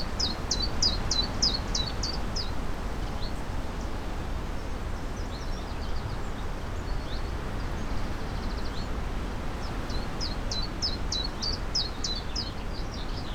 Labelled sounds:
Common Chiffchaff (Phylloscopus collybita)